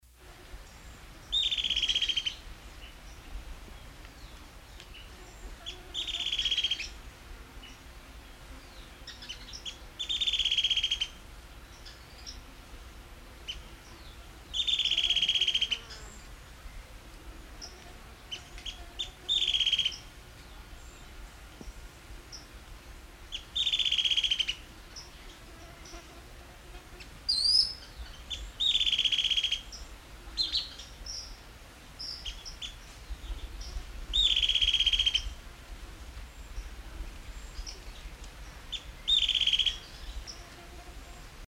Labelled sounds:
Streak-headed Woodcreeper (Lepidocolaptes souleyetii)
- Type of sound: song
- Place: Roraima. RR-319, c. 150 km NE of Boa Vista, Brazil
- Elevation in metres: 550
- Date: 2001-07-12 12:55
- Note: gallery forest beside igarapé